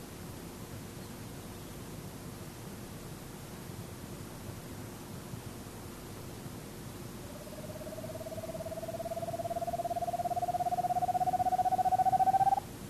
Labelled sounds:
Undulated Antpitta (Grallaria squamigera)
- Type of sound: song